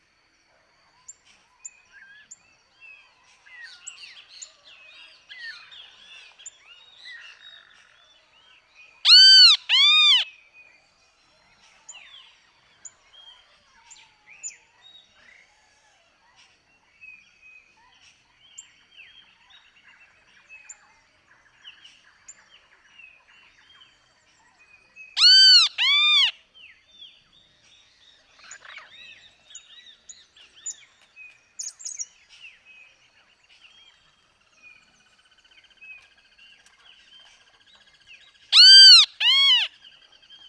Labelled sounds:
Great Kiskadee (Pitangus sulphuratus)
- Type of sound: call